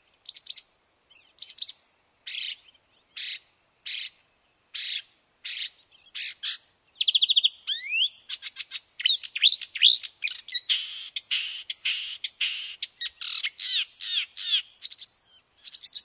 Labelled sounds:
Marsh Warbler (Acrocephalus palustris)